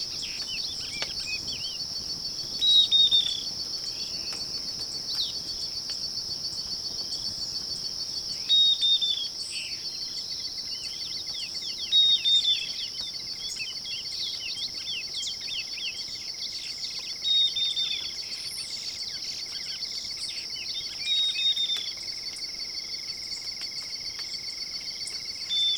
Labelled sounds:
Southern Beardless Tyrannulet (Camptostoma obsoletum)
- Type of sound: song